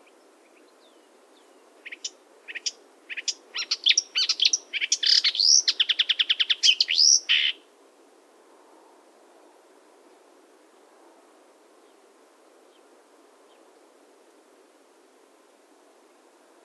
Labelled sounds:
Marsh Warbler (Acrocephalus palustris)
- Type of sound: song